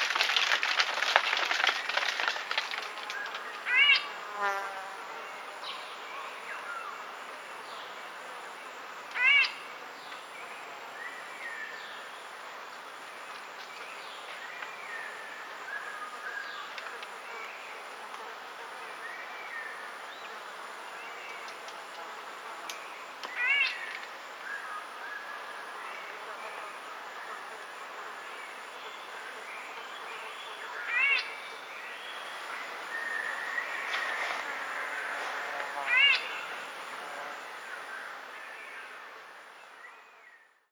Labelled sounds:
Grey-eyed Bulbul (Iole propinqua)
- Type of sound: call